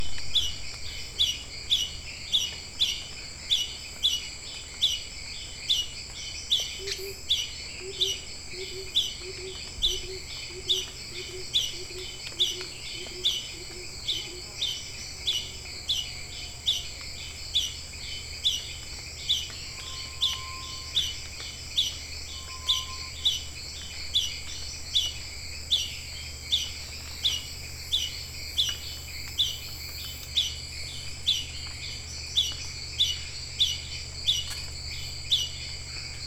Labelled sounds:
Great-billed Hermit (Phaethornis malaris)
- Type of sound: song
- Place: Puesto Militar de Abuna, Pando, BO, Bolivia
- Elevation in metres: 150
- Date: 2005-11-07 12:36
- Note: track T341. Habitat: Lightly logged, medium stature forest. Weather: Overcast. Perch height: 8m. Distance to observer: 1.5m. Id-ed by: Voice; not seen. Sex of main vocalizer: M. Number vocalizing: 1